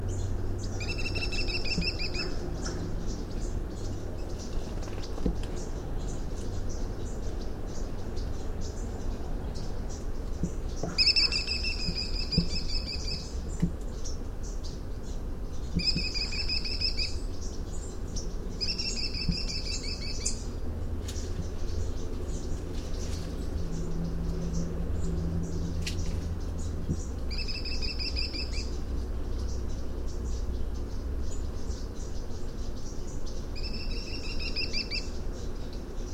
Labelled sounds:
American Kestrel (Falco sparverius)
- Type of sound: alarm call
- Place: Mx, Distrito Federal, Lomas de Bezares, Calle Colina, Mexico
- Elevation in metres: 2400
- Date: 2015-11-11 09:00